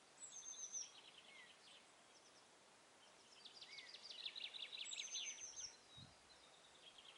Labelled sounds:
Eurasian Blue Tit (Cyanistes caeruleus)
- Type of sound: call
- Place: Lesvos, Northern Aegean, Egeo, Greece
- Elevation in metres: 0
- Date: 2015-04-16 14:30
- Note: Probably Buteo Buteo